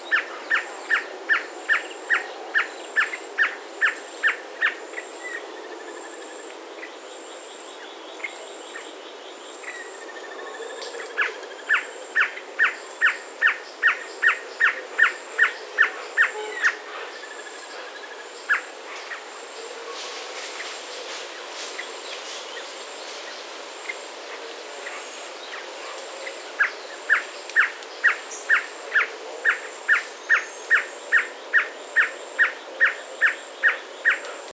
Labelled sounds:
Black-crested Antshrike (Sakesphorus canadensis)
- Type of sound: song